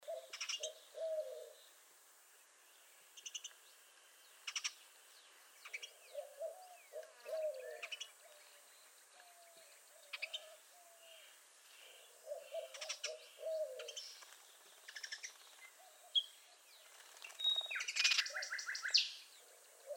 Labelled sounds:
Streak-backed Oriole (Icterus pustulatus)
- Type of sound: begging call
- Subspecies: microstictus
- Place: Arroyo Uvalama, Álamos, Sonora, Mexico
- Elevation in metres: 400
- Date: 2018-07-19 07:22